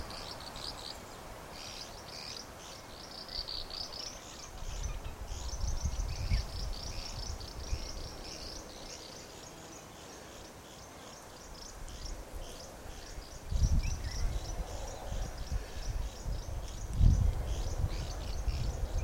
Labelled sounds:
White-crested Helmetshrike (Prionops plumatus)
- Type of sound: call, song
- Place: Xanadu Farm, Lusaka, Zambia
- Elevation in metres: 1300
- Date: 2014-11-09 15:00